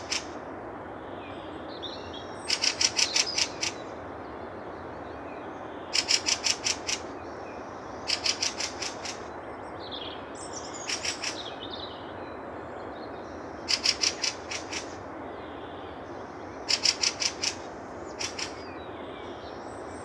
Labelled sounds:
Fieldfare (Turdus pilaris)
- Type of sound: call